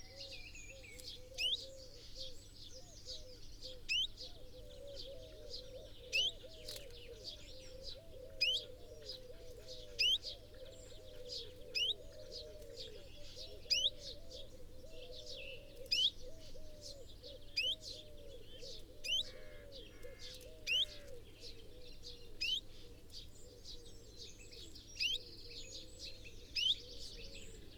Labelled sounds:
Common Chiffchaff (Phylloscopus collybita)
- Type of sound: call